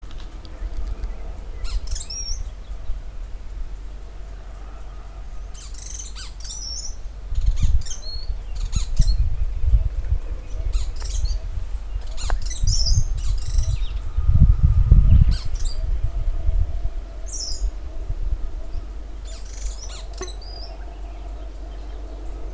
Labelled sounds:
Crested Becard (Pachyramphus validus)
- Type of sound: song
- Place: Mossoró, Rio Grande do Norte, Brazil
- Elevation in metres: 20
- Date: 2015-04-23 09:18